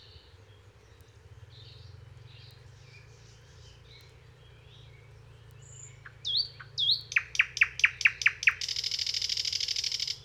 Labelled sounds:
Thrush Nightingale (Luscinia luscinia)
- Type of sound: song